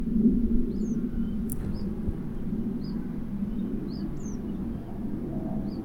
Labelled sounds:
Red-throated Pipit (Anthus cervinus)
- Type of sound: flight call
- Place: Gmina Stara Dąbrowa (near Kępy), Stargard County, West Pomeranian Voivodeship, Poland
- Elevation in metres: 40
- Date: 2022-09-24 15:00